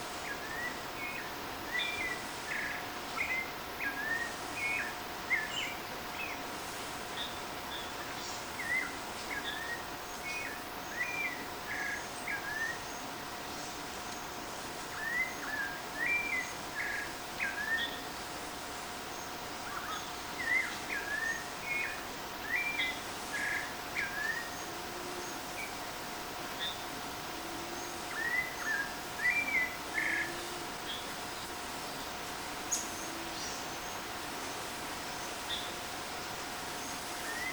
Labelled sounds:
Clay-colored Thrush (Turdus grayi)
- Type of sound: song